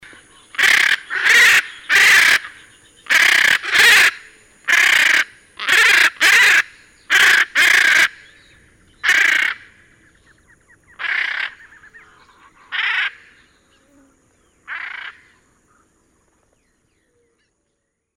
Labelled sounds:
Hyacinth Macaw (Anodorhynchus hyacinthinus)
- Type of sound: flight call
- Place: Pousada Araras, Pantanal, MT, Brazil
- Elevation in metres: 120
- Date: 2003-12-04 08:03
- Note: Araras Eco Lodge. Three birds